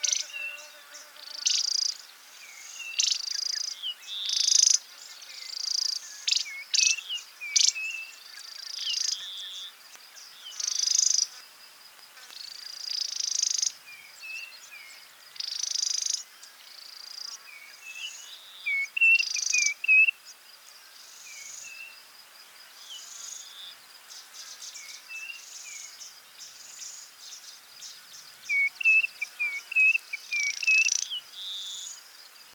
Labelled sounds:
Winding Cisticola (Cisticola marginatus)
- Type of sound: song